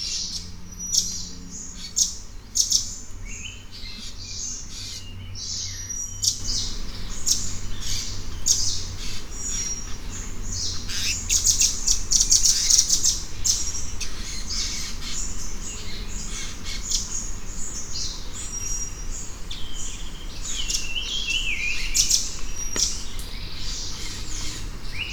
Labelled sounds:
Velvet-fronted Nuthatch (Sitta frontalis)
- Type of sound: call